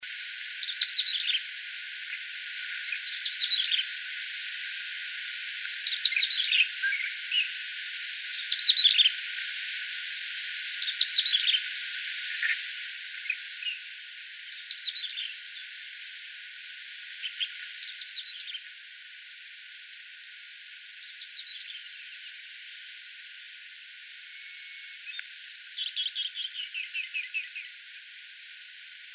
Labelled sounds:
Yellow-bellied Prinia (Prinia flaviventris)
- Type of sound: song
- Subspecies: sonitans
- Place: Hong Kong, Tai Mo Shan, Tsuen Wan District, New Territories, China
- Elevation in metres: 700
- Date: 2016-05-22 13:30